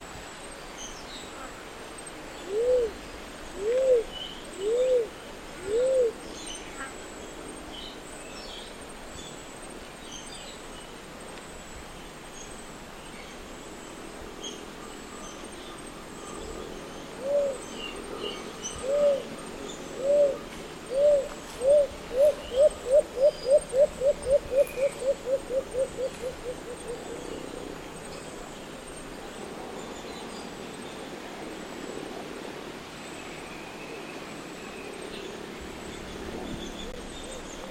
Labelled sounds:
Wallace's Fruit Dove (Ptilinopus wallacii)
- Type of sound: song
- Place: Yamdena, West Maluku Tenggara, Maluku, Indonesia
- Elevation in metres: 90
- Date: 2014-10-21 16:30